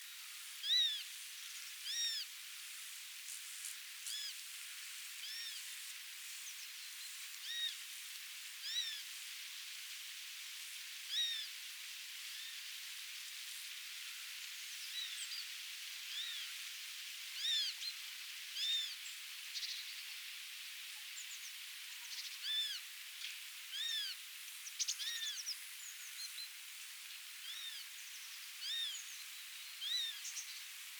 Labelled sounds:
Eurasian Sparrowhawk (Accipiter nisus)
- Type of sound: call
- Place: Falsterbo bird observatory and ringing station, Sweden
- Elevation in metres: 8
- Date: 2010-08-15 16:23
- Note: Same individual as previous uploaded. Possible a second individul (also a juv) can be heard too. Grasshopper can be heard in the beginning